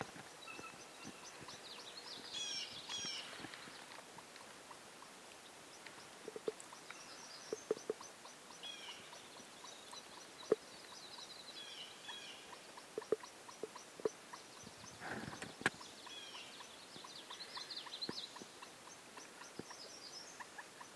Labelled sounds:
Ruffed Grouse (Bonasa umbellus)
- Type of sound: call
- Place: Nipissing, Unorganized, South Part, Nipissing District, Ontario, Canada
- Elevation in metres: 500
- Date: 2015-07-16 07:00
- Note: Calls from a young family of grouse flushed short distance from trail